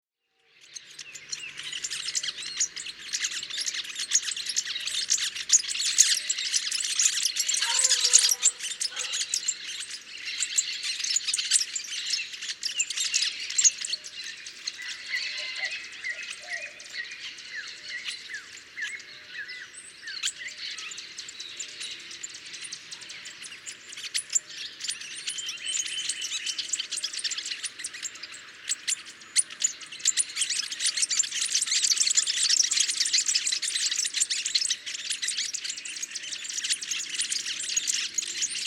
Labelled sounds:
Stripe-headed Sparrow (Peucaea ruficauda)
- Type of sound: song
- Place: Guacimo road north of Tarcoles river, Puntarenas, Costa Rica
- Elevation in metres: 10
- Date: 2010-03-24 06:20
- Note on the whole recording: (Background: Common Ground Dove, White-winged Dove, Parakeets, Streak-headed Woodcreeper)